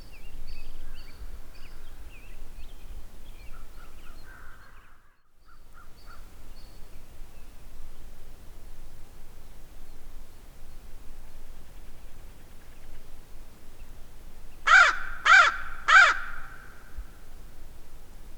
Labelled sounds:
American Crow (Corvus brachyrhynchos)
- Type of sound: call